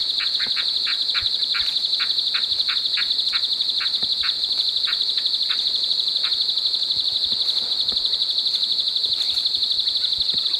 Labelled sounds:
Tanzanian Illadopsis (Illadopsis distans)
- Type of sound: call